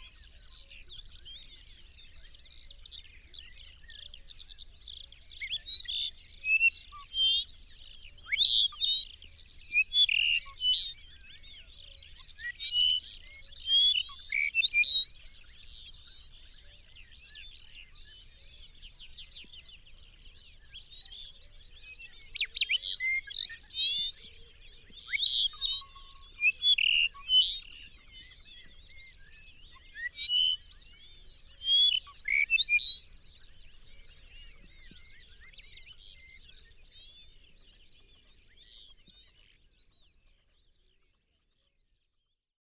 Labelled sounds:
Dupont's Lark (Chersophilus duponti)
- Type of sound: song